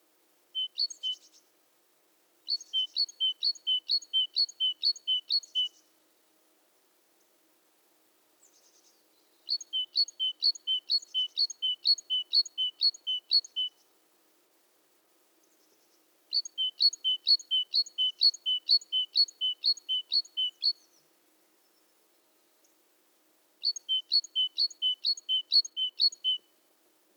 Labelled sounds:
Great Tit (Parus major)
- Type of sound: song
- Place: Pilbo, Falun, Sweden
- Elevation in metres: 160
- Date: 1979-05-07 04:00
- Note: Song from a bird in a tree in a garden